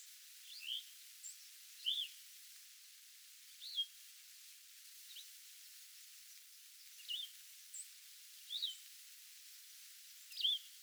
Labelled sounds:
Cassin's Vireo (Vireo cassinii)
- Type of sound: song